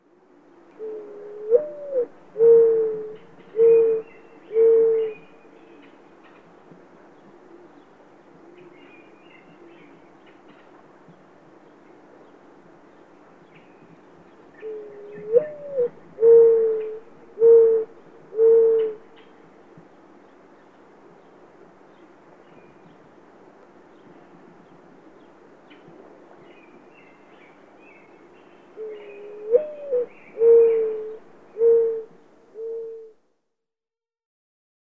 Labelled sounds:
Mourning Dove (Zenaida macroura)
- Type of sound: call
- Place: Deep Lake (Sun Lake), Washington, United States
- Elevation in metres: 400
- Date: 1982-06-03 06:30